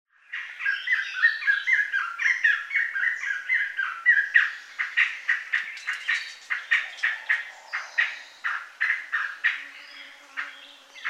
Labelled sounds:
Cabanis's Greenbul (Phyllastrephus cabanisi)
- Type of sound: song
- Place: Mutinondo Wilderness area, Northern Province, Zambia
- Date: 2016-09-14 07:00